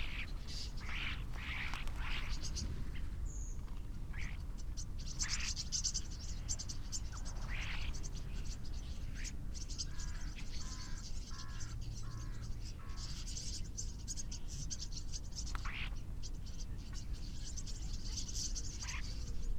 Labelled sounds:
Common Starling (Sturnus vulgaris)